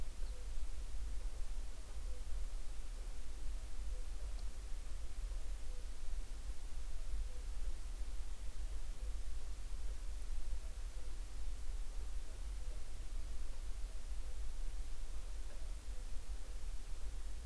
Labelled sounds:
Common Cuckoo (Cuculus canorus)
- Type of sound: song
- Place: Kristinelund, Mörbylånga Municipality, Kalmar län, Sweden
- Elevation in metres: 20
- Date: 2022-05-16 02:22
- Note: Distant Cuckoo singing at 02:22hrs